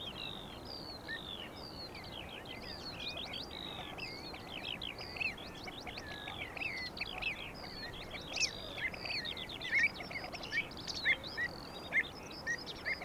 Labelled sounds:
Pied Avocet (Recurvirostra avosetta)
- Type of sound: call